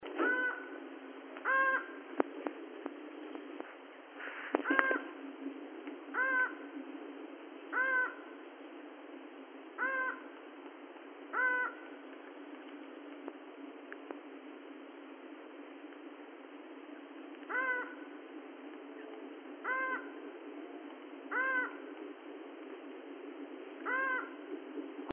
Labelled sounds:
Laughing Falcon (Herpetotheres cachinnans)
- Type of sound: call
- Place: Inhotim, Brumadinho, Minas Gerais State, Brazil
- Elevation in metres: 980
- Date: 2010-07-18 08:00